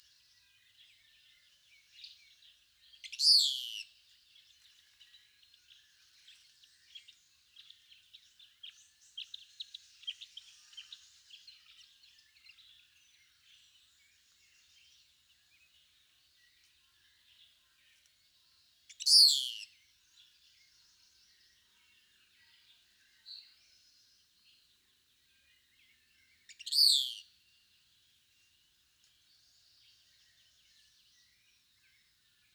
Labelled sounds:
Thick-billed Kingbird (Tyrannus crassirostris)
- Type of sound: call
- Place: San Pablo Etla, Oaxaca, Mexico
- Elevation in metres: 1700
- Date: 2021-06-04 07:00